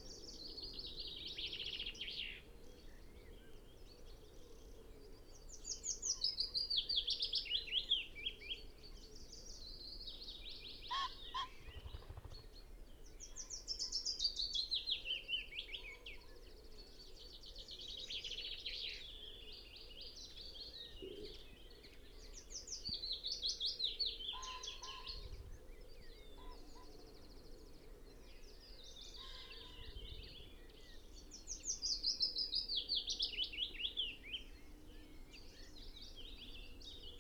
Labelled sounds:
Willow Warbler (Phylloscopus trochilus)
- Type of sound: song